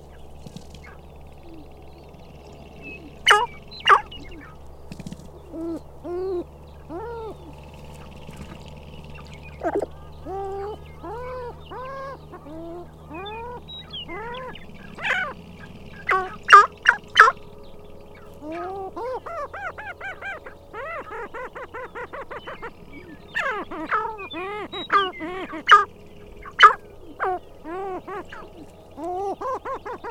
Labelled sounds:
Sharp-tailed Grouse (Tympanuchus phasianellus)